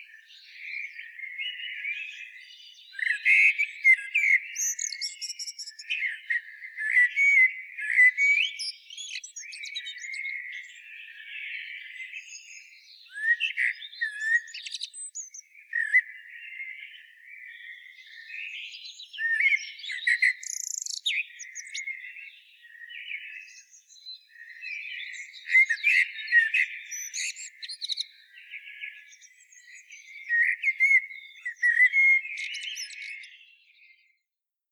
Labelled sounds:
Common Blackbird (Turdus merula)
- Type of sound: song